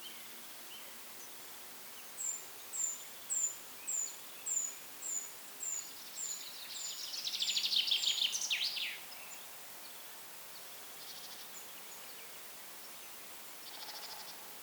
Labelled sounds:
Eurasian Treecreeper (Certhia familiaris)